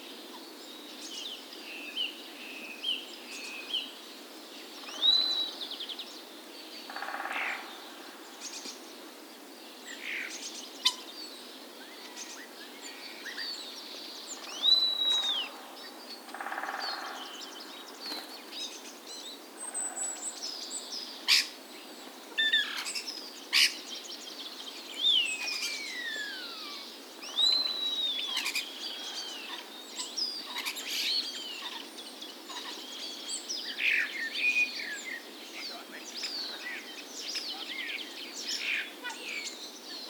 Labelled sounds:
Common Starling (Sturnus vulgaris)